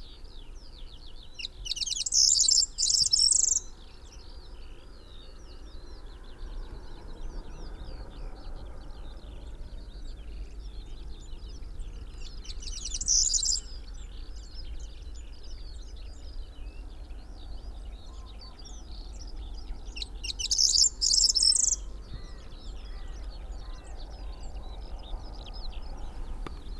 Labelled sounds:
Corn Bunting (Emberiza calandra)
- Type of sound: song